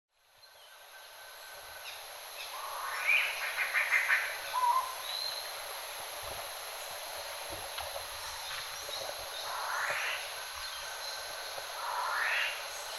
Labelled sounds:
Purple-throated Fruitcrow (Querula purpurata)
- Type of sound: call, song
- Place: Pipeline Road, Panama
- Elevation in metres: 70
- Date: 2013-08-09